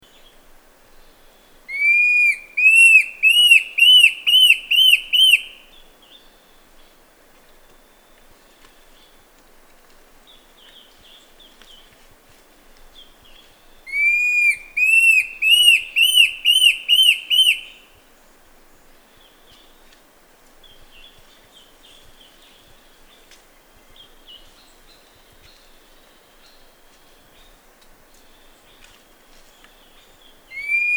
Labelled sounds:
Tufted Antshrike (Mackenziaena severa)
- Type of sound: canto
- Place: PE Intervales, Ribeirao Grande, São Paulo, Brazil
- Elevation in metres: 950
- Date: 2016-05-17 10:10
- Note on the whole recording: remarks:Fotografia do indíviduo gravado (Macho); habitat:Mata Atlântica - altitude; recorder:Sony PCM-M10; microphone:Sennheiser ME-066; volume setting:5.; weather:Nublado